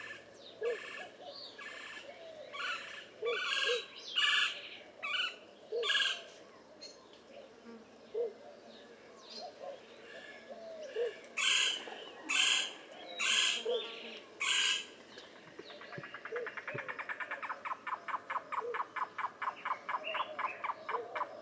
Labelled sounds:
Russet-crowned Motmot (Momotus mexicanus)